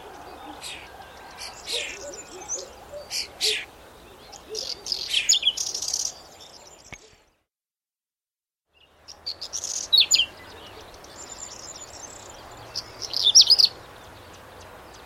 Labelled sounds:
Whinchat (Saxicola rubetra)
- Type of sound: song